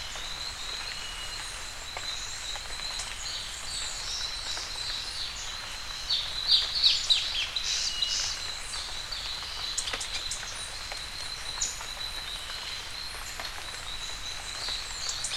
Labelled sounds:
Black-eared Hemispingus (Sphenopsis melanotis)
- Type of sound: chatter